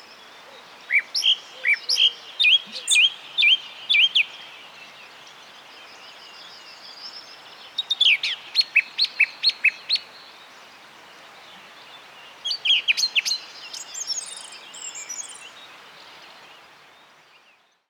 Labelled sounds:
Song Thrush (Turdus philomelos)
- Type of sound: song